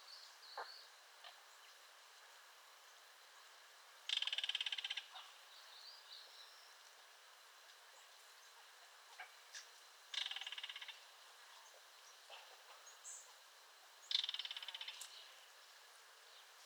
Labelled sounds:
Belted Kingfisher (Megaceryle alcyon)
- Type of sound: call